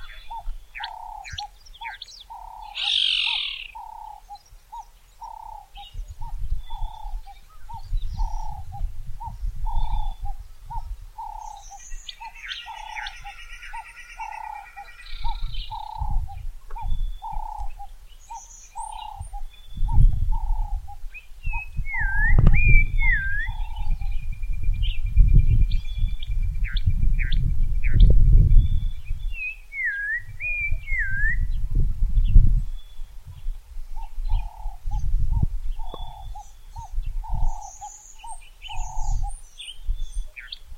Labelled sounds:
Black-crowned Tchagra (Tchagra senegalus)
- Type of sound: song